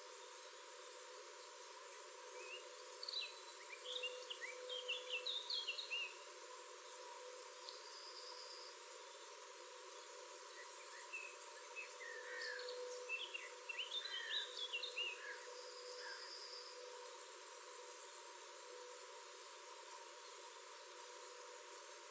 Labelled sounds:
Eurasian Blackcap (Sylvia atricapilla)
- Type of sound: song